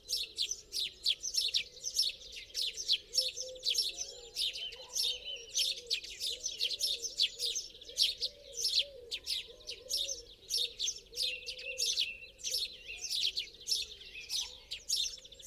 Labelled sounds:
House Sparrow (Passer domesticus)
- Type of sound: call